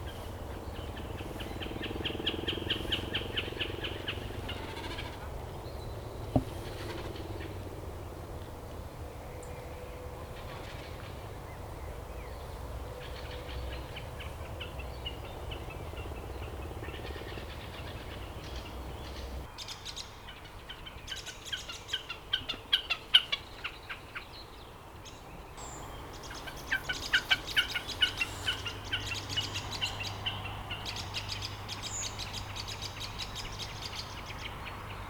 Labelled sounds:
Common Snipe (Gallinago gallinago)
- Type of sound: flight call
- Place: Gunnestorps mosse (near Gothenburg), Gothenburg Municipality, Västra Götalands län, Sweden
- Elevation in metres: 30
- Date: 2020-04-16 21:00